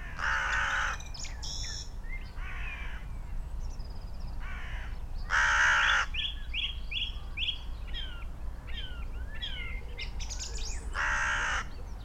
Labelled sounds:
Carrion Crow (Corvus corone)
- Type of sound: flight call